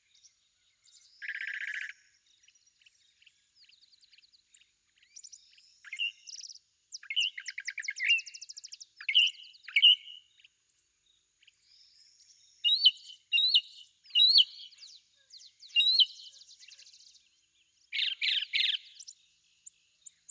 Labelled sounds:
Northern Mockingbird (Mimus polyglottos)
- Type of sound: song